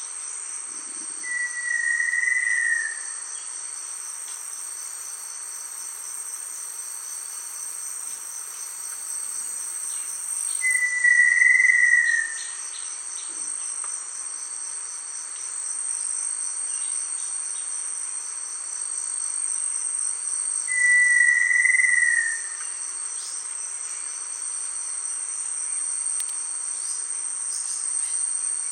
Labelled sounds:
Little Tinamou (Crypturellus soui)
- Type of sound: song